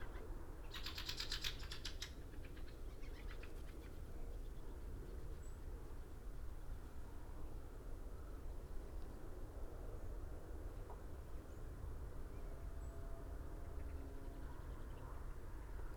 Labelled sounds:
Fieldfare (Turdus pilaris)
- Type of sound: alarm call, call
- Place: Ryedale District, (near Helperthorpe), North Yorkshire, England, United Kingdom
- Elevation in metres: 90
- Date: 2019-12-07 08:26